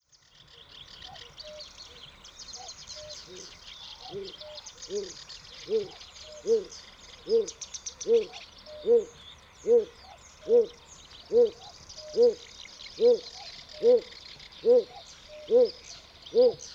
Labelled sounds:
Von Schrenck's Bittern (Ixobrychus eurhythmus)
- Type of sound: song
- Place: Muraviovka Park, Russian Federation
- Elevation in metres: 120
- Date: 2016-06-01 20:39